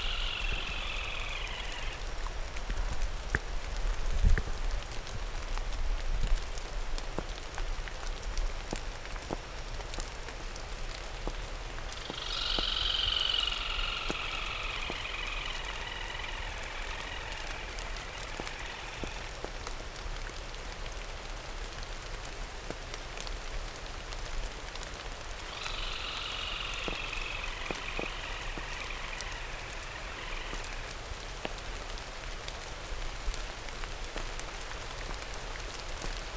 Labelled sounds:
Rufous-sided Crake (Laterallus melanophaius)
- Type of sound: song